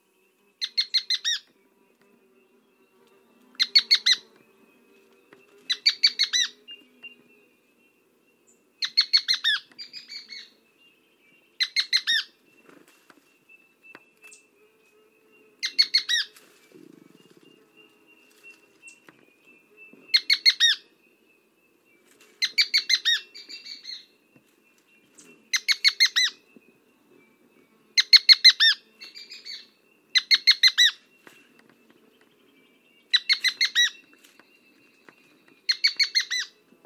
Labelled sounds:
Rusty-headed Spinetail (Synallaxis fuscorufa)
- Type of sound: song
- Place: Cuchilla San Lorenzo. Sierra Santa Marta, Colombia
- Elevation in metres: 2500
- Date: 2016-12-21 07:30